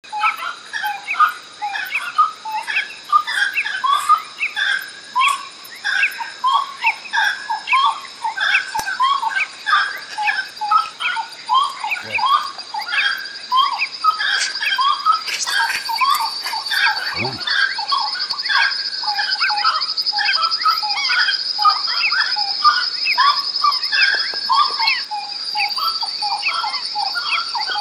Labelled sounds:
Grey-cowled Wood Rail (Aramides cajaneus)
- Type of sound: song
- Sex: female, male
- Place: Fundação Bradesco, Formoso do Araguaia, Tocantins, Brazil
- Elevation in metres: 200
- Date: 2018-10-26 18:54